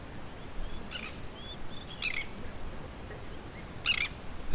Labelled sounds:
Sandwich Tern (Thalasseus sandvicensis)
- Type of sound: flight call
- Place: Minsmere RSPB, Suffolk, United Kingdom
- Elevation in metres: 0
- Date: 2020-08-16 12:05
- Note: Recorded flying from the West Scrape to the beach using a Tascam DR-05X recorder